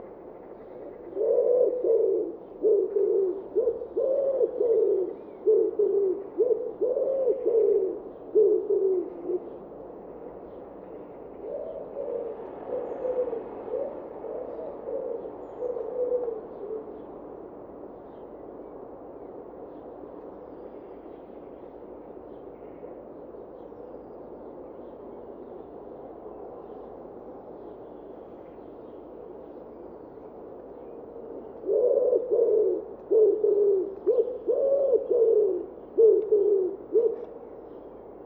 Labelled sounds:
Common Wood Pigeon (Columba palumbus)
- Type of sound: song
- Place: F44 - LA-CHAPELLE-SUR-ERDRE, center, France
- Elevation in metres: 30
- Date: 2020-06-01 08:05
- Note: Zoom H6 - Dodotronic AOM5024L parabole